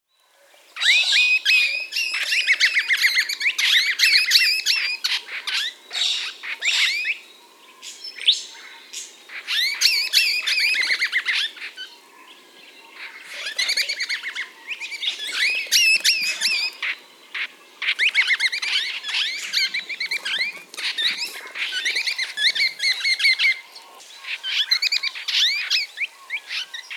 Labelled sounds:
Hooded Robin (Melanodryas cucullata)
- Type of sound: call
- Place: Nyngan, Bogan Shire Council, New South Wales, Australia
- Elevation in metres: 170
- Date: 2020-09-02 08:00
- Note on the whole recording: Typical response to playback